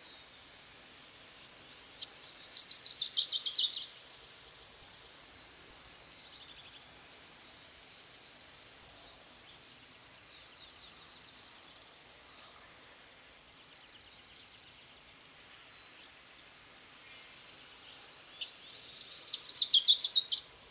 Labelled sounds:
Wilson's Warbler (Cardellina pusilla)